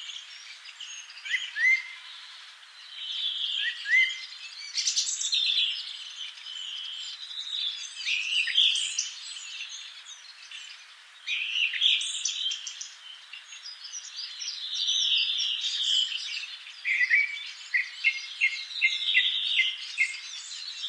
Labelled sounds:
Song Thrush (Turdus philomelos)
- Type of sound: song